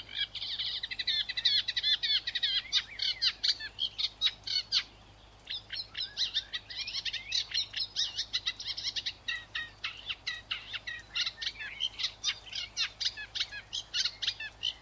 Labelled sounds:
Eurasian Reed Warbler (Acrocephalus scirpaceus)
- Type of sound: song